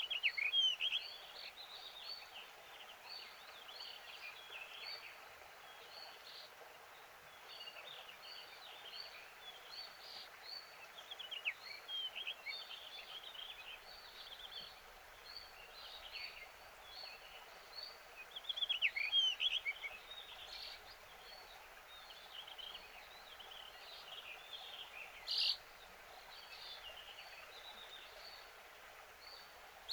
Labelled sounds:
Blue Rock Thrush (Monticola solitarius)